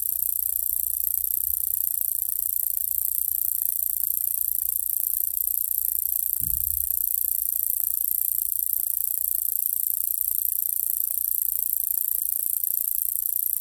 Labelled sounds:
Heath Bushcricket (Gampsocleis glabra)
- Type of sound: calling song